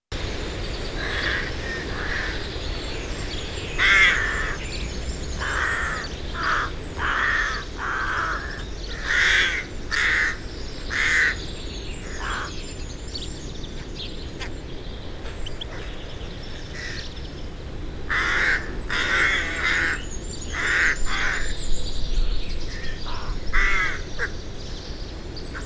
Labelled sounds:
Rook (Corvus frugilegus)
- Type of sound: call, flight call
- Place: Argyll and Bute, Scotland, United Kingdom
- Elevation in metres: 20
- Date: 2018-05-19 11:10